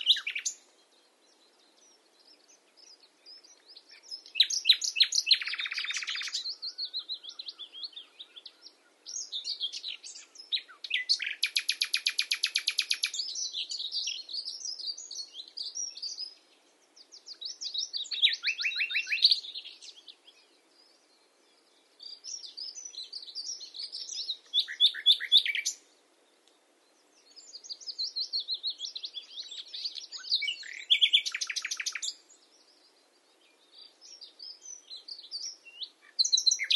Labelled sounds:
Common Nightingale (Luscinia megarhynchos)
- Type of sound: song